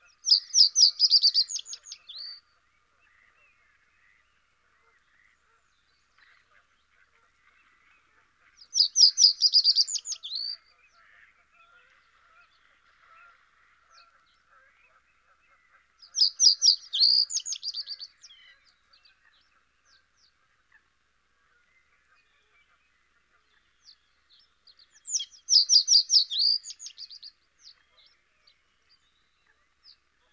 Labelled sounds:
Common Reed Bunting (Emberiza schoeniclus)
- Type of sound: song